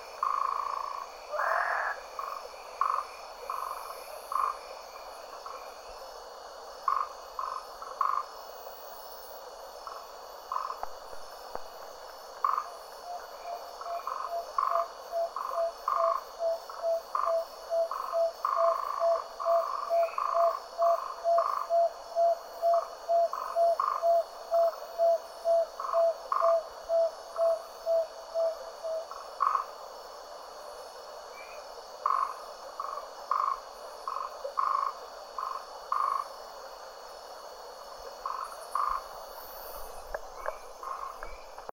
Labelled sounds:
Tawny-bellied Screech Owl (Megascops watsonii)
- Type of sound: song